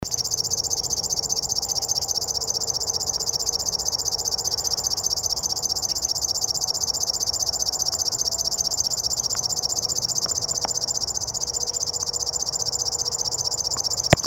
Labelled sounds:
River Warbler (Locustella fluviatilis)
- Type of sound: song
- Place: Rozvadiv, Mykolaivs'kyi district, Lviv Oblast, Ukraine
- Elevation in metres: 240
- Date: 2020-05-25 21:00